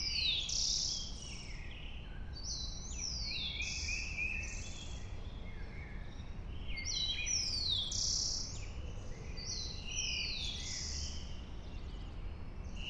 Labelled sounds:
Great Thrush (Turdus fuscater)
- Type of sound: song